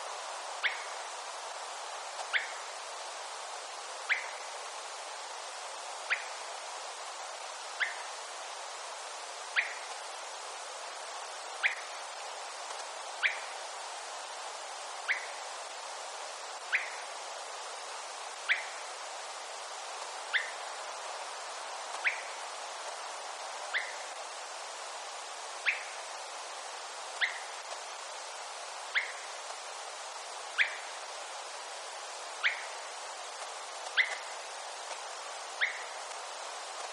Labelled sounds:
Swainson's Thrush (Catharus ustulatus)
- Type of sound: call